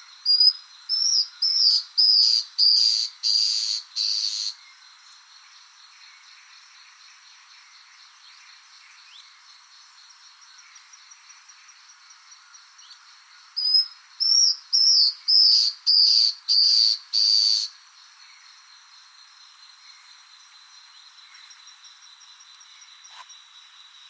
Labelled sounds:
Scaled Antbird (Drymophila squamata)
- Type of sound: song